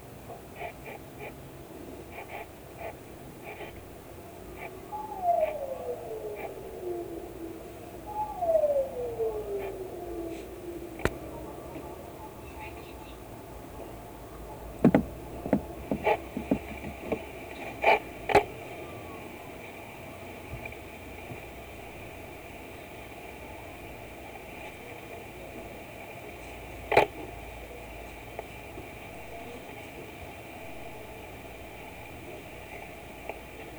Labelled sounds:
Poecilimon martinae